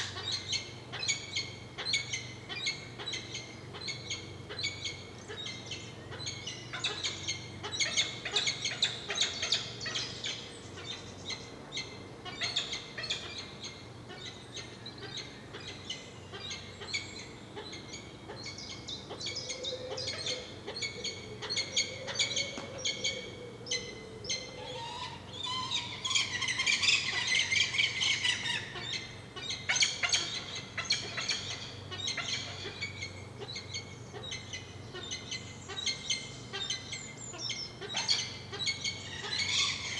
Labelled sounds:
Peregrine Falcon (Falco peregrinus)
- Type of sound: call